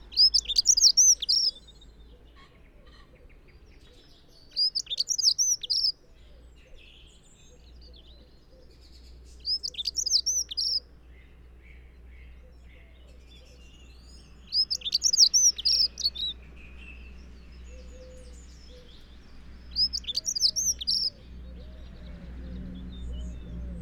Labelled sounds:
Dunnock (Prunella modularis)
- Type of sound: song